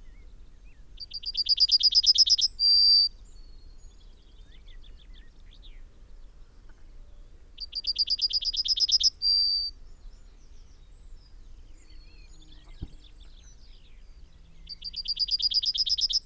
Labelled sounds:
Yellowhammer (Emberiza citrinella)
- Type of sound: song